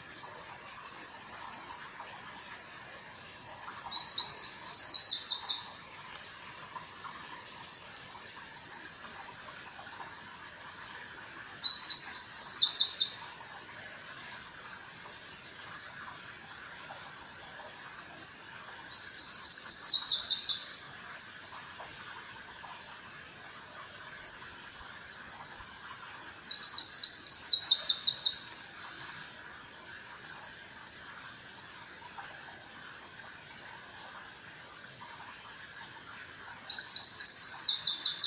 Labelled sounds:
Dull-mantled Antbird (Sipia laemosticta)
- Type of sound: song